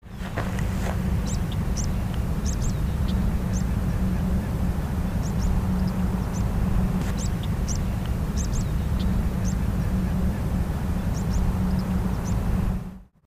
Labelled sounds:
Sprague's Pipit (Anthus spragueii)
- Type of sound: Flight Call
- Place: Anzalduas County Park, Hidalgo Co., TX, United States
- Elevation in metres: 37
- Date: 2009-11-23 8:30
- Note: Flushed bird; original recording looped once